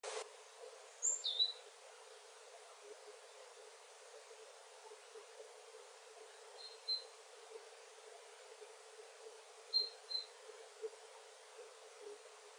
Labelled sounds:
Great Tit (Parus major)
- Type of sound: call
- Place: Augsburg, Siebenbrunn-Süd north, Germany
- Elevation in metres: 500
- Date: 2017-10-13 09:00